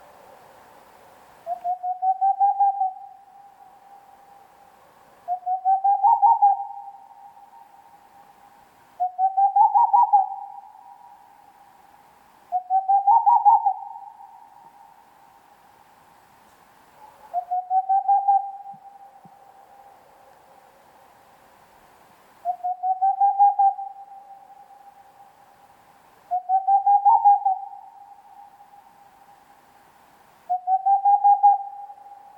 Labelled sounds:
Boreal Owl (Aegolius funereus)
- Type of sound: aberrant, song
- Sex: male
- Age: adult
- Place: Gmina Wronki (near Głuchowiec), Powiat szamotulski, Wielkopolskie, Poland
- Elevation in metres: 80
- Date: 2021-04-10 22:00